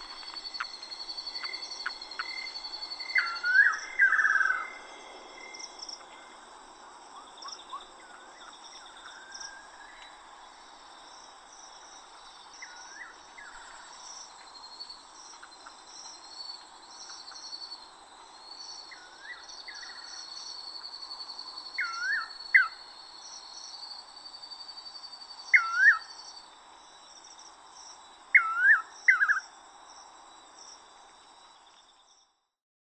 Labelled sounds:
Black-shouldered Nightjar (Caprimulgus nigriscapularis)
- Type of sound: call